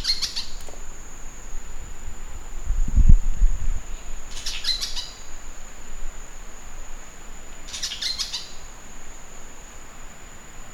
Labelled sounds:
Rarotonga Monarch (Pomarea dimidiata)